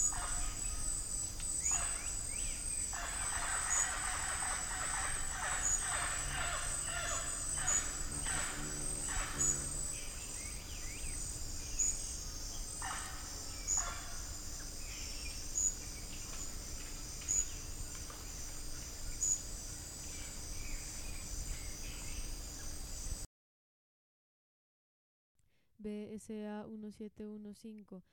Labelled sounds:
Cinereous Antshrike (Thamnomanes caesius)